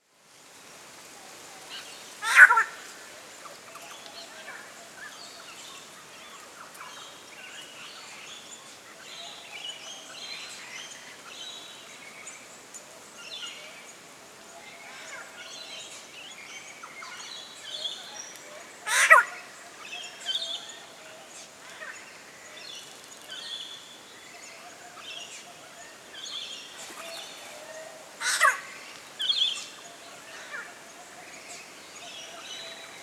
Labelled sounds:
Green Oriole (Oriolus flavocinctus)
- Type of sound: call
- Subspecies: flavotinctus
- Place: Twelve Mile Lagoon, Lakefield National Park, Queensland, Australia
- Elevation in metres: 50
- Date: 2018-09-02 07:00
- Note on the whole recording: 'Sneeze' call